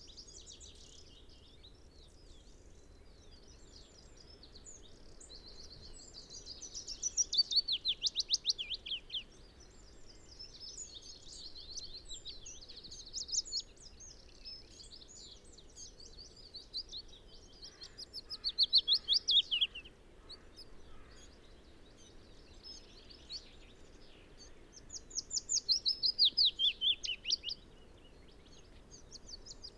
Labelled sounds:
Willow Warbler (Phylloscopus trochilus)
- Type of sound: song